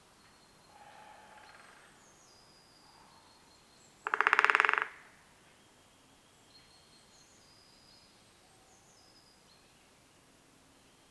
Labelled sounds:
Great Spotted Woodpecker (Dendrocopos major)
- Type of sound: drumming
- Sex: male
- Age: adult
- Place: Gmina Rydzyna (near Rydzyna), Powiat leszczyński, Wielkopolskie, Poland
- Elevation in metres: 90
- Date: 2023-02-12 08:52
- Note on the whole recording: Old large castle park. Bird drumming on oak. No edit